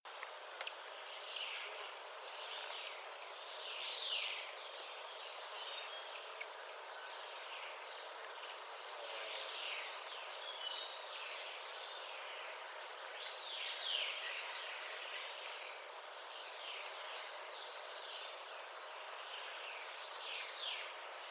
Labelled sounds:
Rufous-faced Warbler (Abroscopus albogularis)
- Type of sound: song
- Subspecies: fulvifacies
- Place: Daxueshan Forest Recreation Area, Taiwan
- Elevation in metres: 2000
- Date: 2004-05-11 10:00
- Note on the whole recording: Mixed evergreen broadleaf and conifer forest. 500Hz high pass filter applied